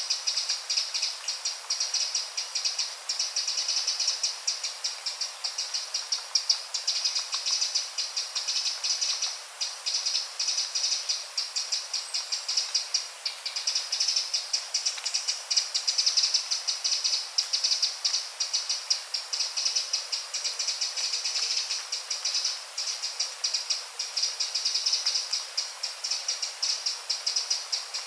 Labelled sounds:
Eurasian Wren (Troglodytes troglodytes)
- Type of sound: alarm call